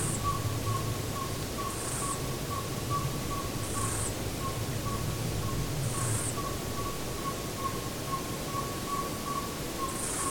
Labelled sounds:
Northern Saw-whet Owl (Aegolius acadicus)